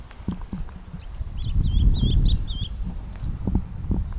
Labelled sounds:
Swallow-tailed Bee-eater (Merops hirundineus)
- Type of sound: call
- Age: adult
- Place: Praalhoek, near Jagersfontein road, Bloemfontein, Free State, South Africa
- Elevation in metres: 1400
- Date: 2021-06-20 11:00